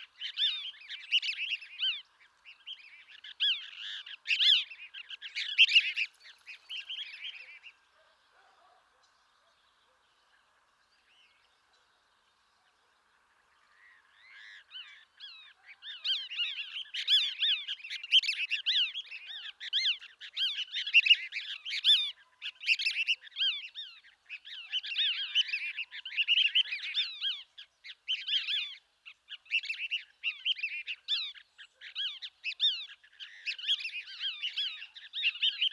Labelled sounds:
Cassin's Kingbird (Tyrannus vociferans)
- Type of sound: song